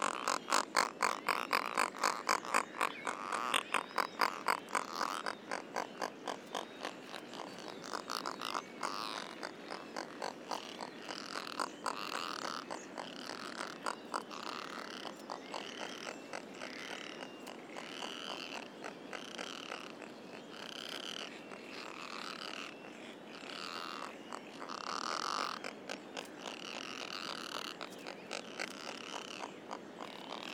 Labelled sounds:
Brown Noddy (Anous stolidus)
- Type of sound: call